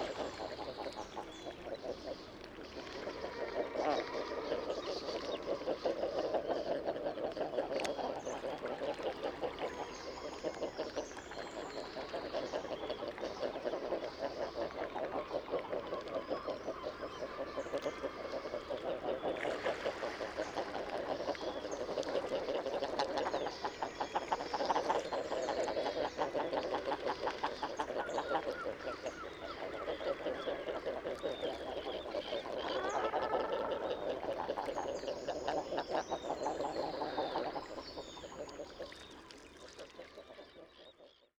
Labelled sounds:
Common Eider (Somateria mollissima)
- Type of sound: call